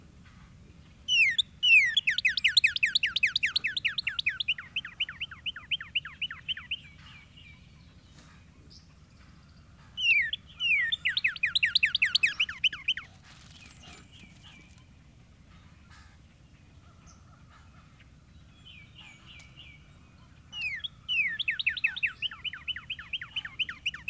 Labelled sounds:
Northern Cardinal (Cardinalis cardinalis)
- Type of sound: song
- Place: Iola, Grimes County, Texas, United States
- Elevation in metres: 60
- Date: 1990-01-21 08:30
- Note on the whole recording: Habitat was hardwood bottom land near the Navasota River. Equipment was Panasonic SV255 DAT recorder and a Sennheiser ME20 microphone plus 36-inch parabolic dish. The original recording is now archived at the Dudley T. Dougherty Natural Sounds Collection at Normanna, Texas